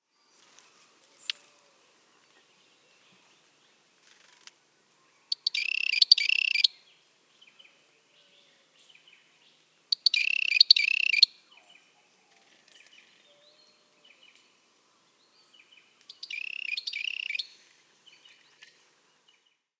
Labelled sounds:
Red-capped Robin (Petroica goodenovii)
- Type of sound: call, song
- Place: Congelin Dam, Dryandra Woodland, Western Australia, Australia
- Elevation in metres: 280
- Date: 2017-07-25 08:30